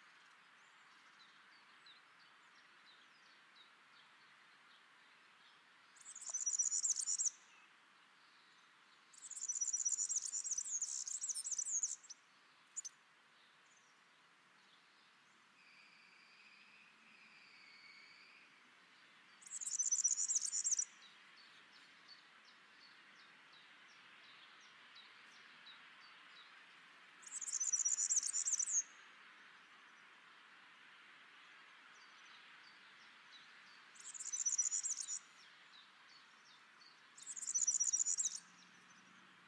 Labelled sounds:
European Serin (Serinus serinus)
- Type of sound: song